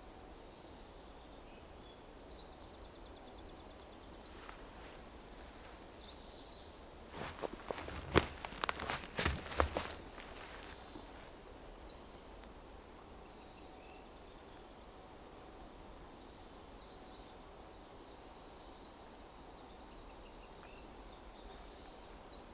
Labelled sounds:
Yellow-browed Warbler (Phylloscopus inornatus)
- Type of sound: song